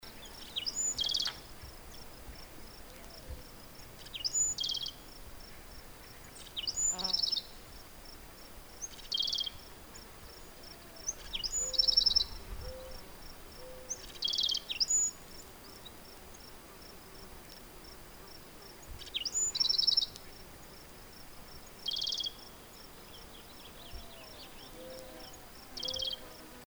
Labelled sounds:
Black-throated Sparrow (Amphispiza bilineata)
- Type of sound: song
- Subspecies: deserticola
- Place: Buenos Aires National Wildlife Refuge, Pima County, Arizona, United States
- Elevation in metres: 1100
- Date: 2011-08-17 19:11
- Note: song in evening